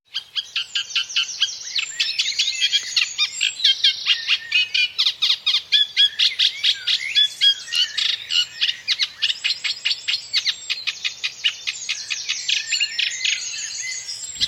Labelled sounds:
Eurasian Reed Warbler (Acrocephalus scirpaceus)
- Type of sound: song
- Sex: male
- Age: adult
- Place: Papercourt Water Meadows, Surrey, England, United Kingdom
- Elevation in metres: 20
- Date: 2022-05-14 04:30
- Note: Edited in Audacity. Trimmed/high-pass-filter/normalised -3 decibels Global Big Day Challenge singing in reeds along the the canal